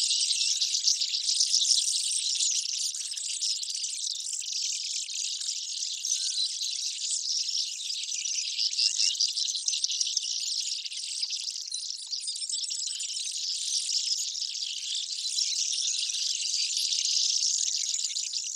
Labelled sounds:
Brewer's Sparrow (Spizella breweri)